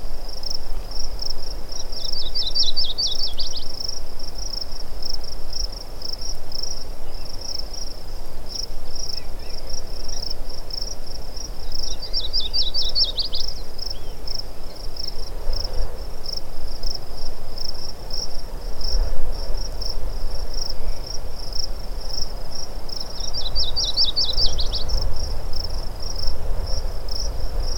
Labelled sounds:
Virginia's Warbler (Leiothlypis virginiae)
- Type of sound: song